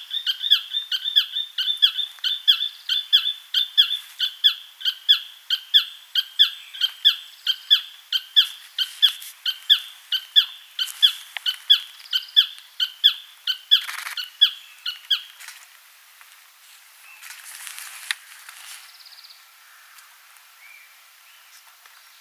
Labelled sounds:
Magellanic Tapaculo (Scytalopus magellanicus)
- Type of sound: call